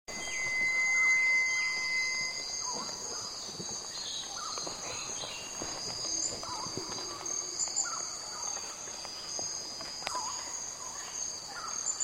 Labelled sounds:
Glossy-mantled Manucode (Manucodia ater)
- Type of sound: call
- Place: Kwatu Lodge, Ketu River (Elevala River tributary), Western Province, Papua New Guinea
- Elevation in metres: 40
- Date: 2013-08-04 05:30
- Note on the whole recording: The usual advertising call, this one being the dawn song